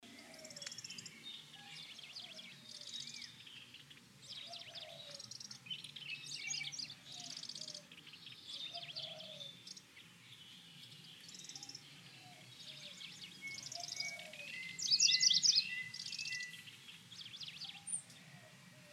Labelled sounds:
Pallas's Grasshopper Warbler (Helopsaltes certhiola)
- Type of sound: subsong
- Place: Yingzhou Park (North Gate) (near Shanghai), Shang Hai Shi, China
- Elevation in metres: 0
- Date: 2015-05-20 06:00